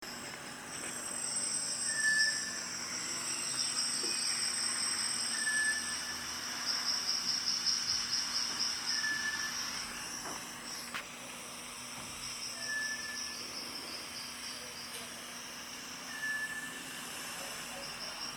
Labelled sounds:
Bartlett's Tinamou (Crypturellus bartletti)
- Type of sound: song
- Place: Parque Zoobotanico/UFAC, Rio Branco, Acre, Brazil
- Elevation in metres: 160
- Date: 2015-01-23 08:30